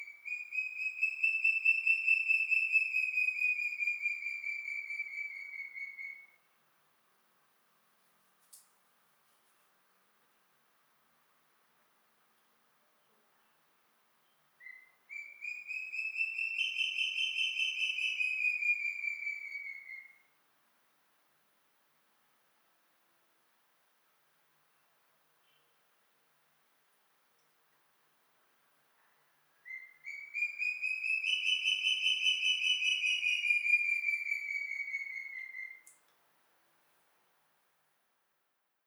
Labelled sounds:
Senegal Thick-knee (Burhinus senegalensis)
- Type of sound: song
- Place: Almadies, Ngor, Dakar, Senegal
- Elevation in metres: 10
- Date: 2018-09-04 06:00
- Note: Calling from a rooftop shortly before dawn